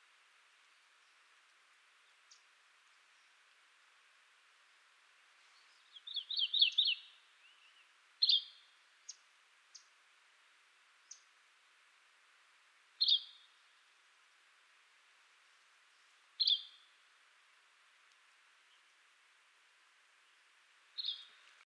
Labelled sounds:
Buff-breasted Flycatcher (Empidonax fulvifrons)